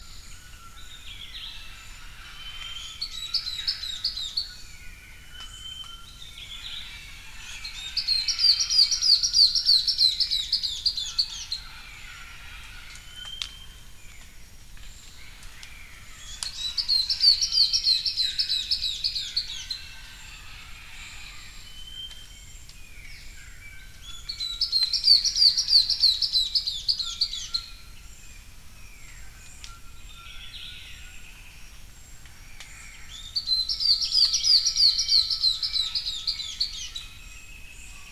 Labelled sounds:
Spot-backed Antbird (Hylophylax naevius)
- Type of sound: song
- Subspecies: ochraceus
- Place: Rio Cristalino Jungle Lodge, Mato Grosso, Brazil
- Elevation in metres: 200
- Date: 2005-07-26 10:00
- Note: ID certainty 100%. (Archiv. tape 376 side A track 4 seq. A)